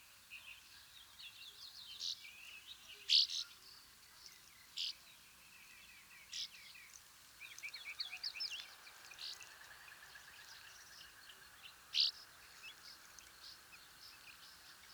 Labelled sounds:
Northern Rough-winged Swallow (Stelgidopteryx serripennis)
- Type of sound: flight call